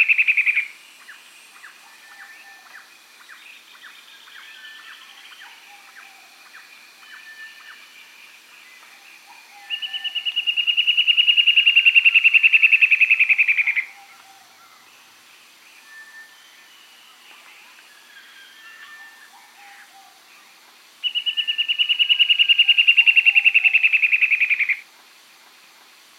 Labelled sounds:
White-browed Antbird (Myrmoborus leucophrys)
- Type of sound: song